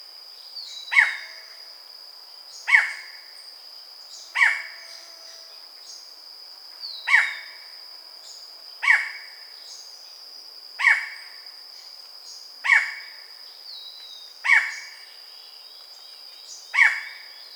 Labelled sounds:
Barred Forest Falcon (Micrastur ruficollis)
- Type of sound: call
- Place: RNA Arrierito Anqioqueño, Anorí, Antioquia, Colombia
- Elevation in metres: 1600
- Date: 2020-03-09 07:00